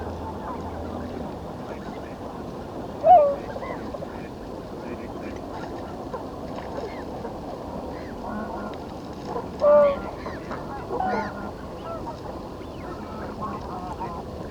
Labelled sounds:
Tundra Swan (Cygnus columbianus)